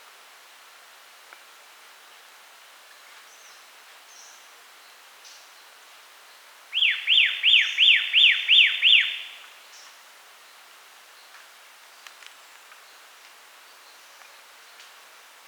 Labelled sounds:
Himalayan Cutia (Cutia nipalensis)
- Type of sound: song